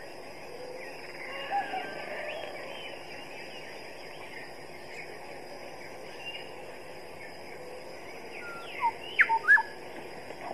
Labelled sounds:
Black-bellied Wren (Pheugopedius fasciatoventris)
- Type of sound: song